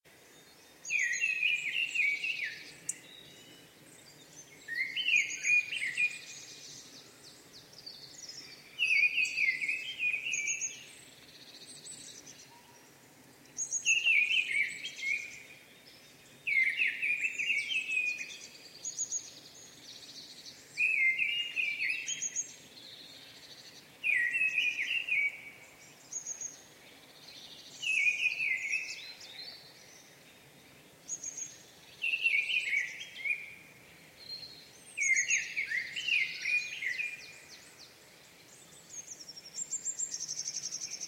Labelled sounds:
Mistle Thrush (Turdus viscivorus)
- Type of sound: song
- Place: Quinçay, Vienne, Poitou-Charentes, France
- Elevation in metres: 140
- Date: 2011-04-02 07:00